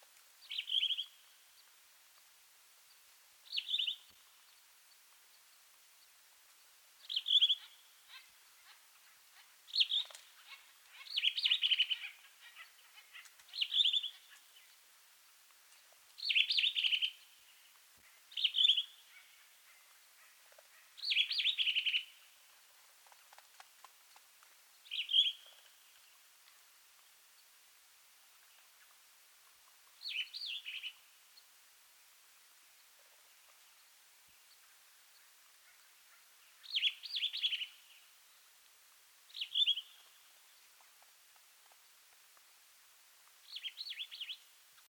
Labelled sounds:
Townsend's Solitaire (Myadestes townsendi)
- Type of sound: phrases